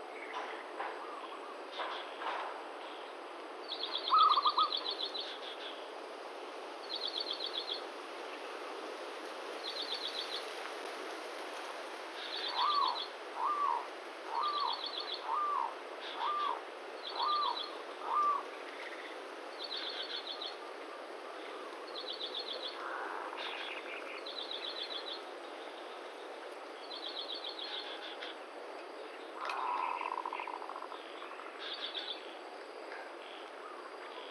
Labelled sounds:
Zebra Dove (Geopelia striata)